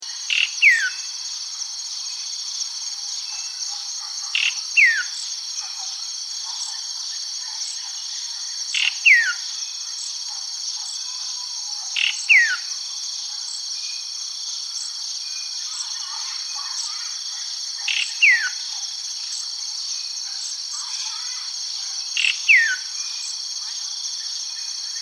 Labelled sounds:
Chestnut-capped Babbler (Timalia pileata)
- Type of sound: call
- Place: Cat Tien National Park, Cochinchina, Vietnam